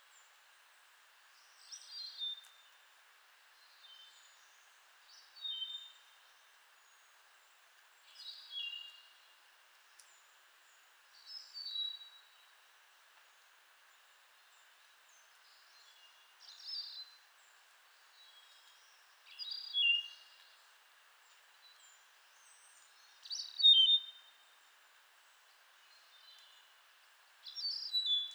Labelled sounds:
Russet Nightingale-Thrush (Catharus occidentalis)
- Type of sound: song